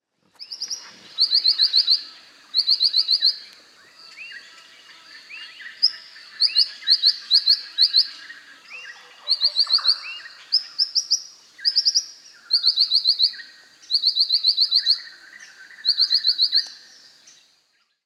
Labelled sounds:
White-throated Honeyeater (Melithreptus albogularis)
- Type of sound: song
- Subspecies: albogularis
- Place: Sweetwater Lake, Lakefield NP, Queensland, Australia
- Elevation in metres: 20
- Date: 2018-09-02 06:30